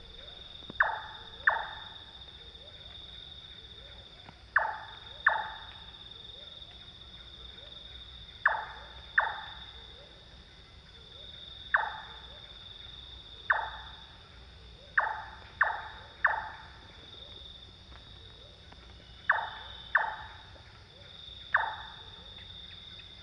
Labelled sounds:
Large-tailed Nightjar (Caprimulgus macrurus)
- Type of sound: song
- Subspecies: bimaculatus
- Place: Way Kanan Station, Way Kambas NP, Lampung, Sumatra, Indonesia
- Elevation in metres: 20
- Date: 2014-07-25 05:43